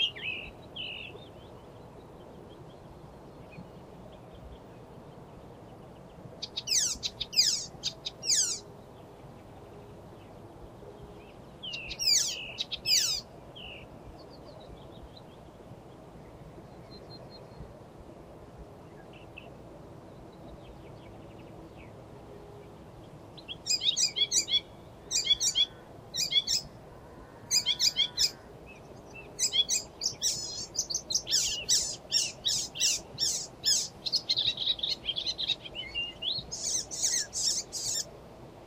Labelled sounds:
Icterine Warbler (Hippolais icterina)
- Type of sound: song